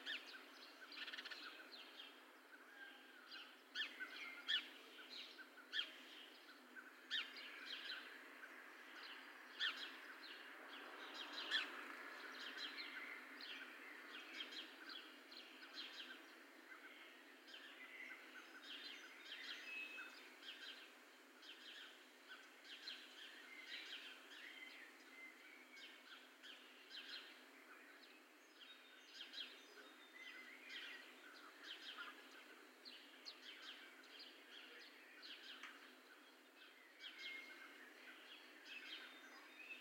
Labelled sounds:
Common Blackbird (Turdus merula)